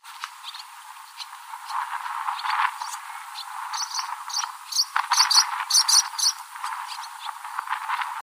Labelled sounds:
Barn Swallow (Hirundo rustica)
- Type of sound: call, flight call
- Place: Middletown, New Castle County, Delaware, United States
- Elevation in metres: 10
- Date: 2016-06-09 17:30
- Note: Heavily filtered due to awful wind noise. About 15 birds flying overhead